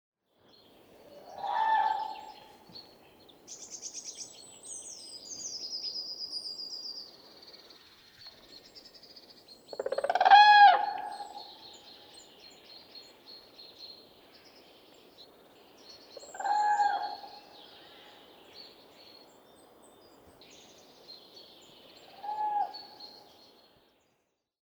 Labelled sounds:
Common Crane (Grus grus)
- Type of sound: flight call
- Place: Stange, Hedmark, Norway
- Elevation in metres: 150
- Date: 2017-04-05 10:00